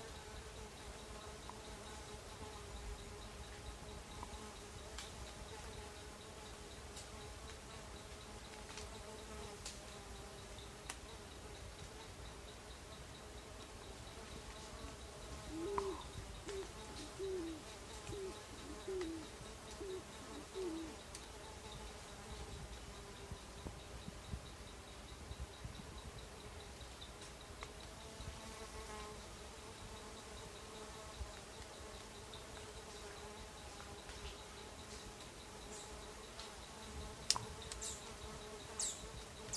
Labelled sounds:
Scaled Pigeon (Patagioenas speciosa)
- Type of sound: song